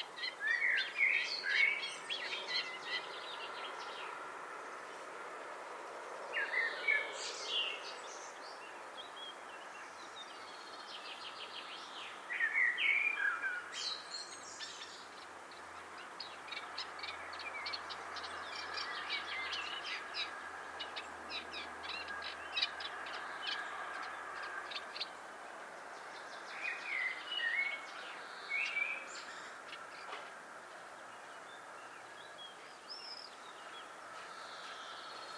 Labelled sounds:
Eurasian Reed Warbler (Acrocephalus scirpaceus)
- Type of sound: song